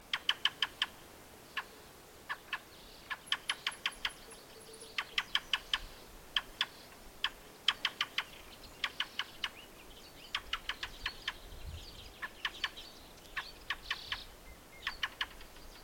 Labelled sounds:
Ring Ouzel (Turdus torquatus)
- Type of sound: call
- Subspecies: alpestris
- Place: Marebbe, Bozen, Trentino-Alto Adige, Italy
- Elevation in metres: 1900
- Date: 2009-06-17 07:00
- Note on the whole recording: On breeding site